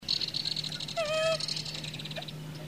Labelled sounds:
Belted Kingfisher (Megaceryle alcyon)
- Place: St. Marks NWR, Wakulla County, Florida, United States
- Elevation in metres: 0
- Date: 2022-02-27 06:05